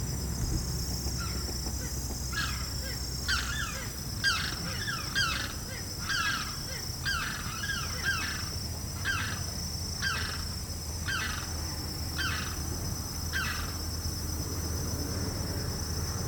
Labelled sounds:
Limpkin (Aramus guarauna)
- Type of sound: song
- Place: Victoria, Entre Ríos, Argentina
- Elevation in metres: 10
- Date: 2017-05-21 16:00